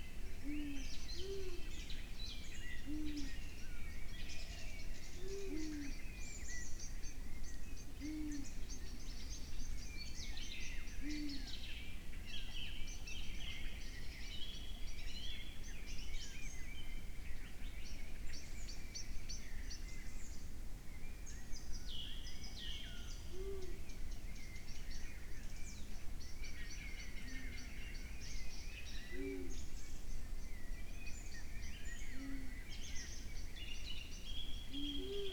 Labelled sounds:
Long-eared Owl (Asio otus)
- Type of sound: song